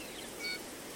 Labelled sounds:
Mosque Swallow (Cecropis senegalensis)
- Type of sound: flight call
- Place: Manyoni, Singida, Tanzania
- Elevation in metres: 1400
- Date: 2014-08-29 08:45